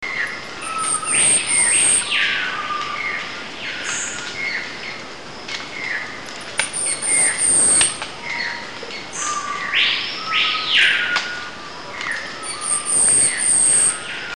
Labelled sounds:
Pectoral Sparrow (Arremon taciturnus)
- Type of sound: song
- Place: Sudadero, N of Puerto Maldonado (Madre de Dios), Peru
- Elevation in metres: 250
- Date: 2008-07-21 06:00